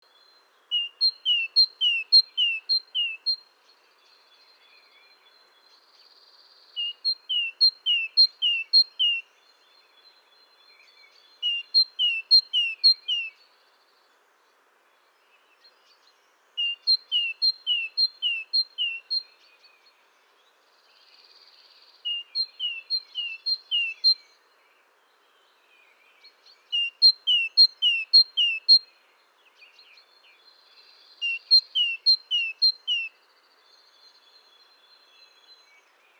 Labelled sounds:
Great Tit (Parus major)
- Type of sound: song
- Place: Val-Maravel, Drome, Rhone-Alpes, France
- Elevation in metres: 850
- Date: 2013-03-10 08:30